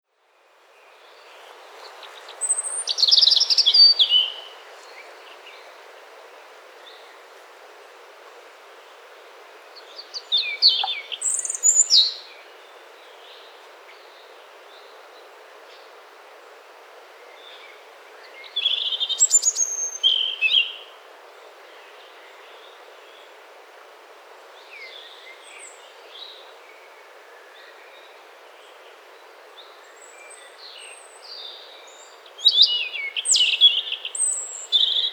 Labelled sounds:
European Robin (Erithacus rubecula)
- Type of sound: song
- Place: Naturpark Stromberg-Heuchelberg, Baden-Württemberg, Germany
- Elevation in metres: 340
- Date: 2014-05-16
- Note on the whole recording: Afternoon. Windy